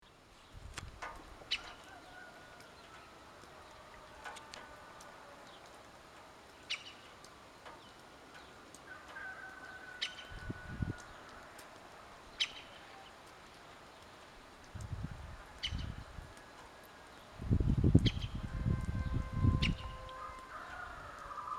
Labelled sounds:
Great Spotted Woodpecker (Dendrocopos major)
- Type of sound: call
- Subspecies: major
- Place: Toky, Pidvolochys'kyi district, Ternopil's'ka oblast, Ukraine
- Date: 2020-03-22 12:01